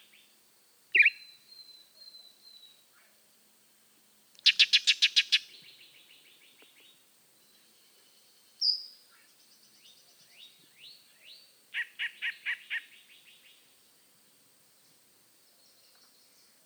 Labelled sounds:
Yellow-breasted Chat (Icteria virens)
- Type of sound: song